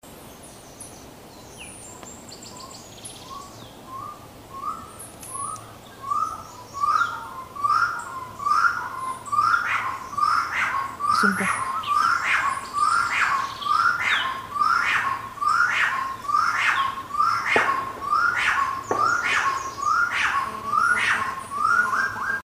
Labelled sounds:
Long-tailed Wood Partridge (Dendrortyx macroura)
- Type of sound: alarm call
- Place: Zapote, Minatitlán Municipality, Colima, Mexico
- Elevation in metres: 1900
- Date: 2021-07-15 08:55